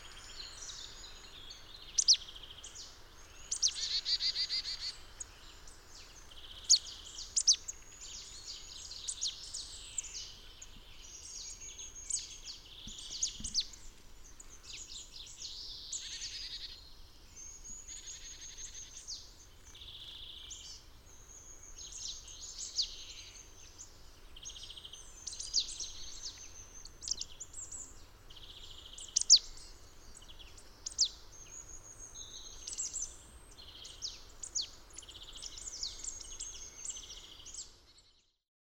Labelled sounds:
Marsh Tit (Poecile palustris)